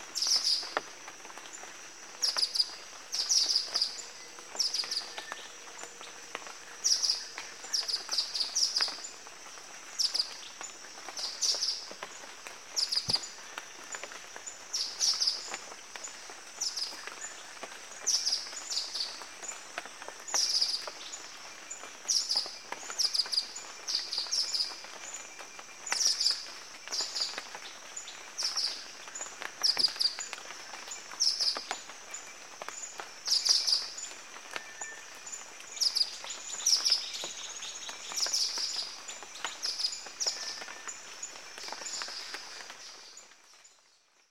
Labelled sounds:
Spotted Greenbul (Ixonotus guttatus)
- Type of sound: call